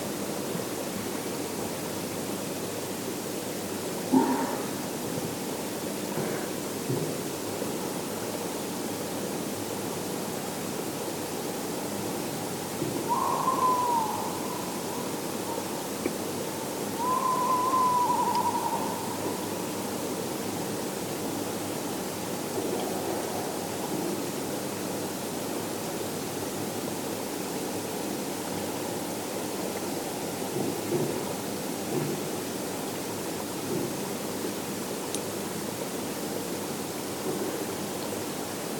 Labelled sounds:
Tawny Owl (Strix aluco)
- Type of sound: song